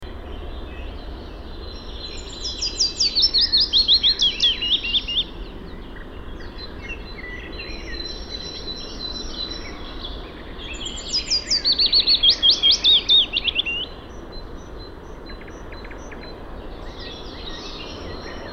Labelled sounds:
Willow Warbler (Phylloscopus trochilus)
- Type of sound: song
- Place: Årike fyris (near Uppsala), Uppsala, Uppsala län, Sweden
- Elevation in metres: 0
- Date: 2019-05-28 06:10
- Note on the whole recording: Cloudy morning. A bit of wind, 14C. Bird in a tree some 20 m away. Telinga parabola, mono mic. No filters